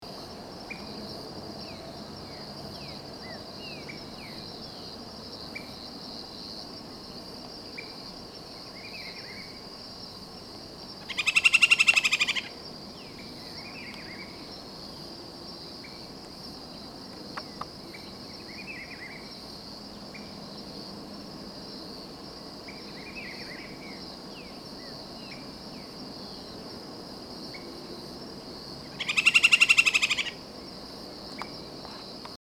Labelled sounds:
Hook-billed Kite (Chondrohierax uncinatus)
- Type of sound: alarm call
- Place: Ribeirão Vermelho, Minas Gerais, Brazil
- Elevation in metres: 780
- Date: 2011-11-26 09:00